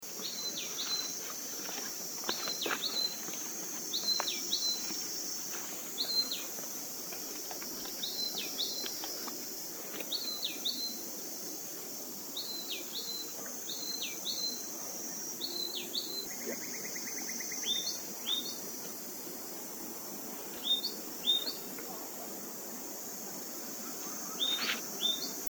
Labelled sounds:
Yellow-bellied Tit (Pardaliparus venustulus)
- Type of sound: song
- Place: Baiwangshan, Haidian, Beijing, China
- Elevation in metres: 150
- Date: 2022-07-02 11:00